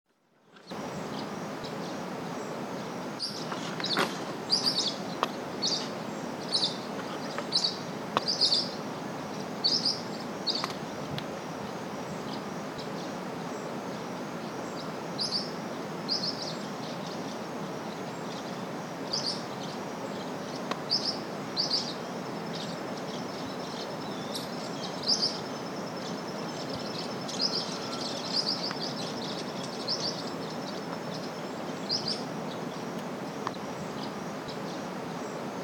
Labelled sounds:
Spectacled Parrotlet (Forpus conspicillatus)
- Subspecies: caucae
- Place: Western slopes of the Cordillera Central; Quindío Plateu; Department of Quindío, Pijao, Vereda Maizena, Finca La Arboleda and surrounding properties., Colombia
- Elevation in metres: 1779
- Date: 2021-01-04 15:00